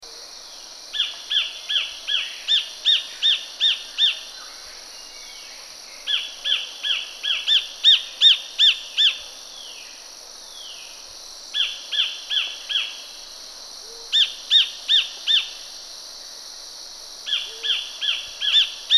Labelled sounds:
Sacred Kingfisher (Todiramphus sanctus)
- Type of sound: song
- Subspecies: sanctus
- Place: c2km SW of Tiratonga, Isabel Province, Solomon Islands
- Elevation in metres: 680
- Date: 2015-09-24 08:22
- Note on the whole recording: Pair calling - seemed to exhibit territorial behaviour even though not supposed to breed in the Solomon Islands